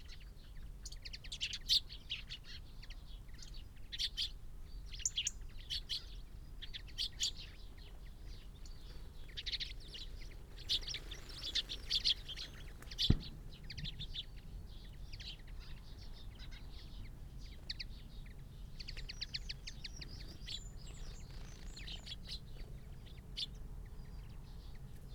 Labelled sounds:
Eurasian Tree Sparrow (Passer montanus)
- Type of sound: call